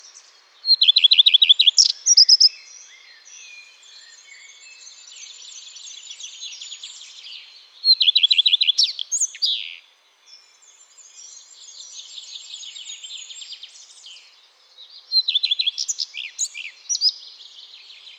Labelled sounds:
Common Redstart (Phoenicurus phoenicurus)
- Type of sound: mimicry/imitation, song
- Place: Ville-d'Avray, Hauts-de-Seine, Île-de-France, France
- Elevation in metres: 130
- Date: 2020-04-23 07:00
- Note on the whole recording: Imitations including Tawny Pipit, Nuthatch, Hawfinch